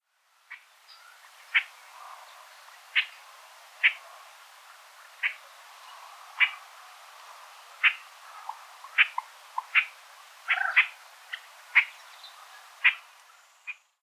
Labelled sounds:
Lesser Swamp Warbler (Acrocephalus gracilirostris)
- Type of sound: alarm call
- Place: Klerksdorp, Southern DC, North West, South Africa
- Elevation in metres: 1300
- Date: 2019-09-21 06:30
- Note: Calling from stand of thick reeds